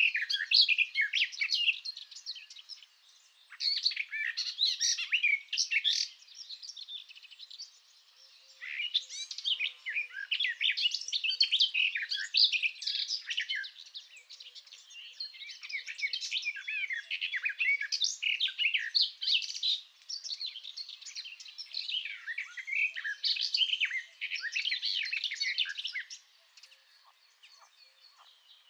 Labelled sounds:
Garden Warbler (Sylvia borin)
- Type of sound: song